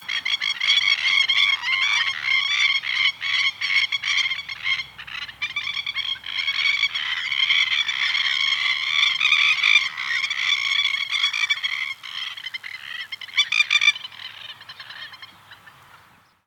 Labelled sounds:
Masked Lapwing (Vanellus miles)
- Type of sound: alarm call, call
- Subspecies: novaehollandiae
- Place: Sorell, Sorell Council, Tasmania, Australia
- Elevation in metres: 10
- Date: 2017-08-21 09:00
- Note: Flight alarm calls made by flock